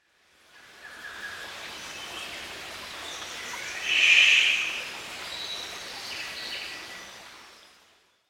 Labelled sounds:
Victoria's Riflebird (Ptiloris victoriae)
- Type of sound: call
- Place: Mount Hypipamee NP, Atherton Tableland Qld, Australia
- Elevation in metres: 1000
- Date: 2013-11-06 09:30